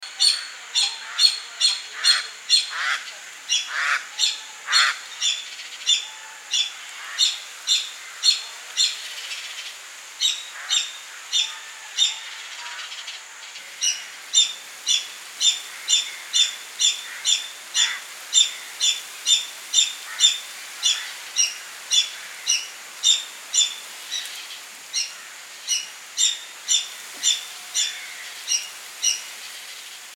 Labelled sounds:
Crowned Hornbill (Lophoceros alboterminatus)
- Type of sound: call
- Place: Wete, North Pemba Region, Tanzania
- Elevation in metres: 10
- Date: 2017-10-20 18:56
- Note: same individual as XC449007